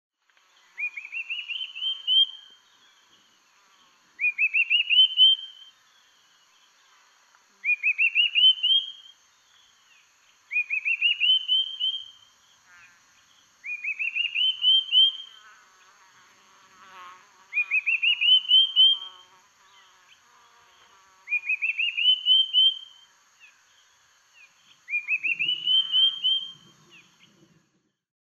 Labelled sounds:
White-browed Scrub Robin (Cercotrichas leucophrys)
- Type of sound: song
- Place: Mad Man's crossing, Jimbe drainage, North-western province, Zambia
- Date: 2019-09-22 16:30